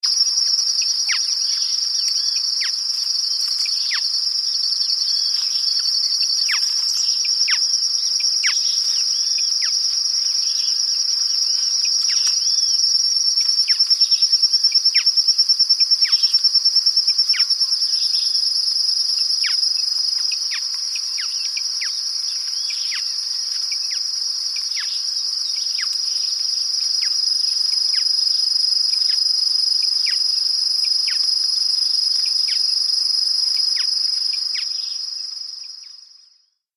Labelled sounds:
Marsh Antwren (Formicivora acutirostris)
- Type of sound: call
- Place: Biritiba-Mirim, Biritiba-Mirim, São Paulo, Brazil
- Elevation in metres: 750
- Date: 2015-12-05 09:00